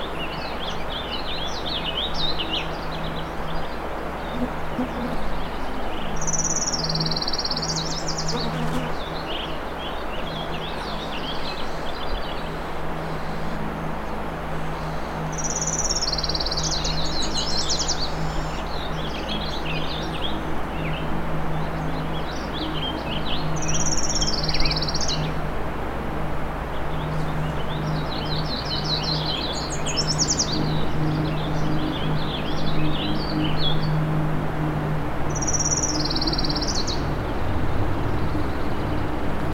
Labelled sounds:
Orange-crowned Warbler (Leiothlypis celata)
- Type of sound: song